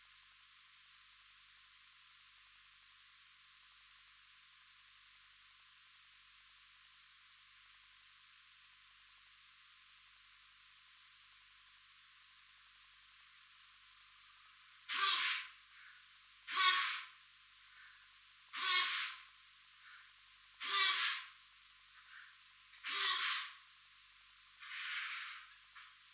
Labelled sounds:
Uromenus maroccanus
- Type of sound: calling song